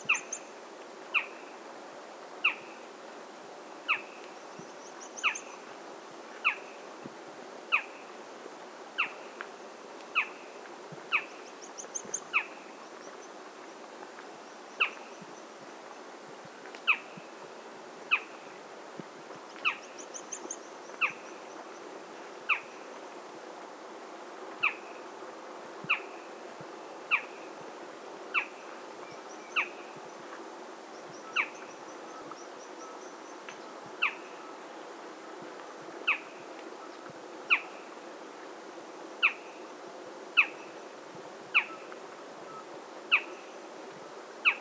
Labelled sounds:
Junin Tapaculo (Scytalopus gettyae)
- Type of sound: song